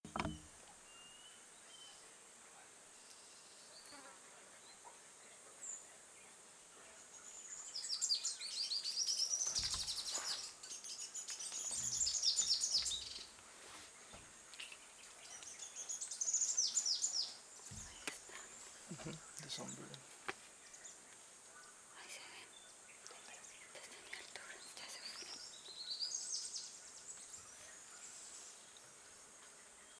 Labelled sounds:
Olive-bellied Sunbird (Cinnyris chloropygius)
- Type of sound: call, song
- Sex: male
- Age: adult
- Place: Lobeke National park, Petite Savana, platform, Cameroon
- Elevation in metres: 420
- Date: 2019-03-14 10:00
- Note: Same male as XC530187